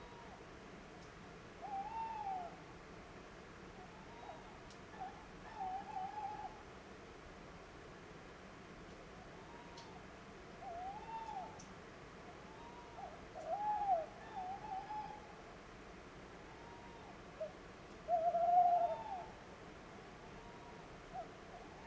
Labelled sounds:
Tawny Owl (Strix aluco)
- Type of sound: song